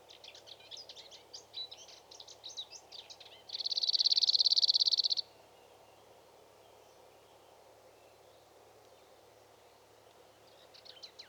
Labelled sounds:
Cirl Bunting (Emberiza cirlus)
- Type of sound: song